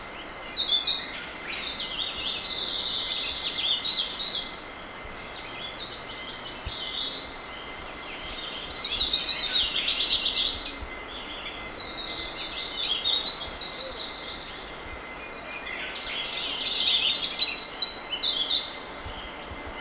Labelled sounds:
Lompobattang Leaf Warbler (Phylloscopus sarasinorum)
- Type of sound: song
- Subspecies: sarasinorum
- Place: Mount Lompobattang, Sulawesi, Indonesia
- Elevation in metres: 2000
- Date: 2016-08-06 11:20
- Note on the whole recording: At least 2 individuals